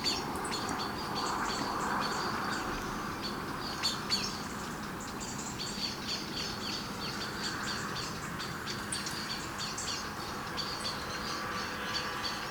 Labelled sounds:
Common Blackbird (Turdus merula)
- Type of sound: alarm call